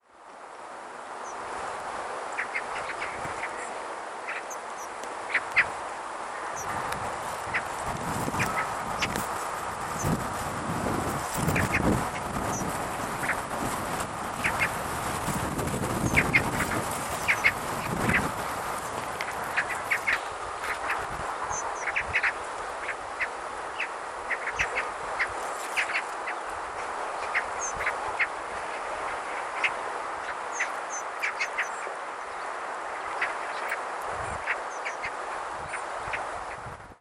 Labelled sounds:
Pallas's Rosefinch (Carpodacus roseus)
- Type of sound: call
- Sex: male
- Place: West Daejeon, South Korea
- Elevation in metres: 60
- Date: 2013-03-02 09:55
- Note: Calls of two subadult males on the ground and low willow bush near riverbank. Windy conditions. Recording heavily filtered